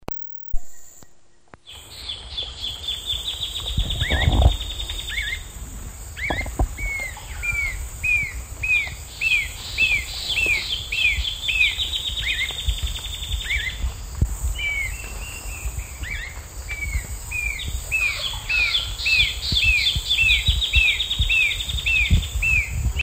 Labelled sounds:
Ihering's Antwren (Myrmotherula iheringi)
- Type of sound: call, song
- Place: Cocha Nueva Manu Wildlife Centre, Peru
- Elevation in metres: 310
- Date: 2004-08-09
- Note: Male response to playback